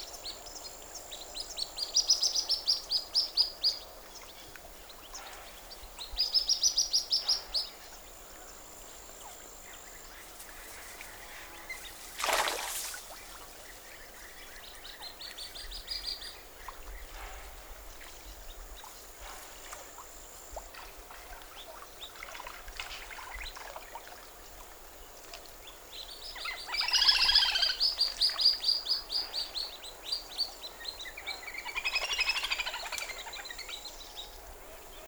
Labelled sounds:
Little Grebe (Tachybaptus ruficollis)